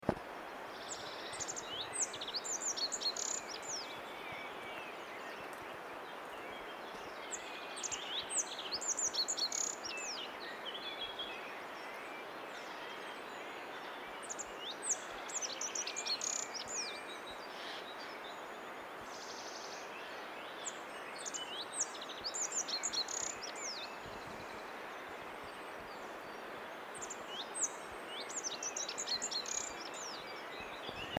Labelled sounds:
Rock Bunting (Emberiza cia)
- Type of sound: song
- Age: adult
- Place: Sierra de Béjar (near Candelario), Salamanca, Castilla y León, Spain
- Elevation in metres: 1240
- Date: 2020-04-09 10:00